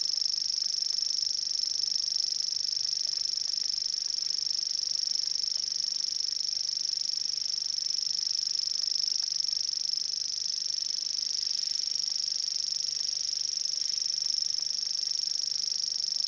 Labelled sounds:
Common Grasshopper Warbler (Locustella naevia)
- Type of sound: song